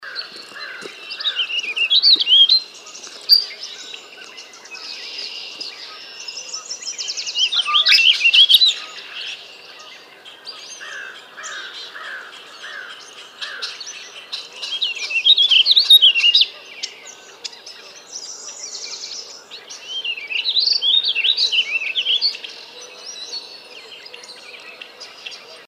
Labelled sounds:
Warbling Vireo (Vireo gilvus)
- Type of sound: song
- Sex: male
- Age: adult
- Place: Harmony (near Niobe), Chautauqua County, New York, United States
- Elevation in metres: 440
- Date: 2022-04-30 07:00
- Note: Normalized to -3 dB, High pass Filter used@250 hZ